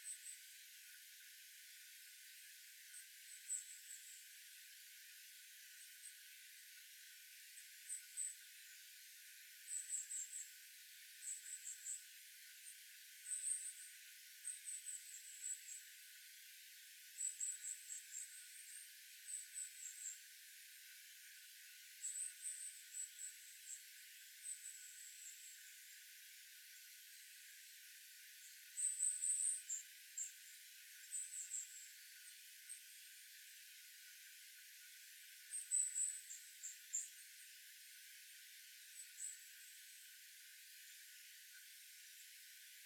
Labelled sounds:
Long-tailed Tit (Aegithalos caudatus)
- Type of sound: call